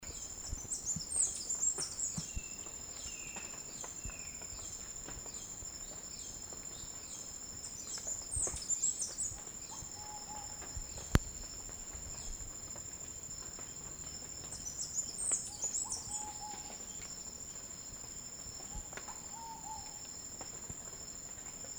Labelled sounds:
Orange-billed Sparrow (Arremon aurantiirostris)
- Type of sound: song
- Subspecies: occidentalis
- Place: 17km NW Pedro Vicente Maldonado, Pichincha, Ecuador
- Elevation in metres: 370
- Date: 1997-07-16 07:40
- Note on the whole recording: Natural song of bird about 2m up in tall, humid secondary forest